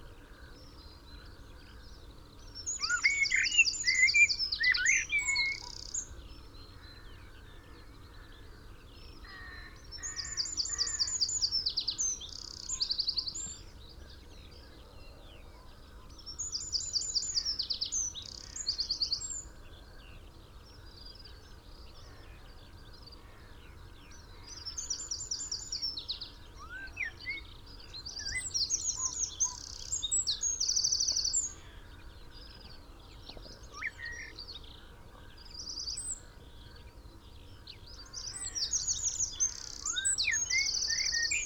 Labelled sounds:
Common Blackbird (Turdus merula)
- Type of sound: song